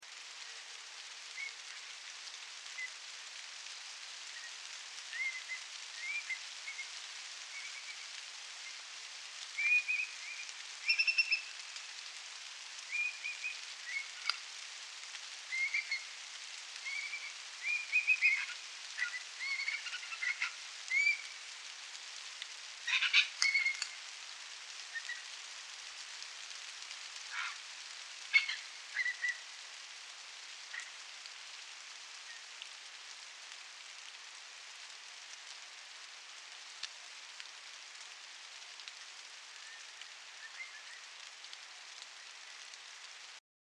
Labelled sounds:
Eurasian Whimbrel (Numenius phaeopus)
- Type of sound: nocturnal flight call
- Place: Auñamendi (near Roncesvalles), Navarre, Navarre, Spain
- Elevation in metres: 1000
- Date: 2021-08-04 04:00
- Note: A group of nocturnal migrants, with a mix of pipipi calls, whistles and husky chatter